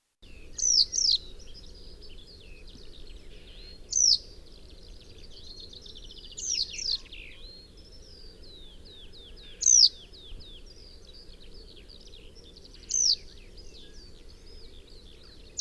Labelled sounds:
Western Yellow Wagtail (Motacilla flava)
- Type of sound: call, flight call
- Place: Ryedale District (near Helperthorpe), North Yorkshire, England, United Kingdom
- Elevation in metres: 80
- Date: 2018-06-01 05:50